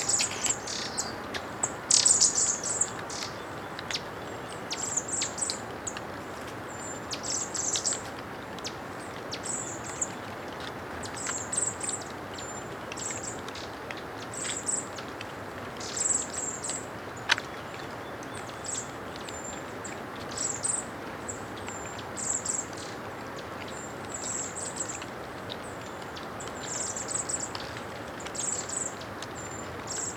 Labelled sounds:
Rufous-fronted Bushtit (Aegithalos iouschistos)
- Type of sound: call